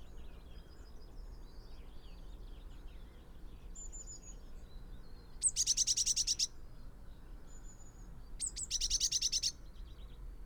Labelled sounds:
Eurasian Blue Tit (Cyanistes caeruleus)
- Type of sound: song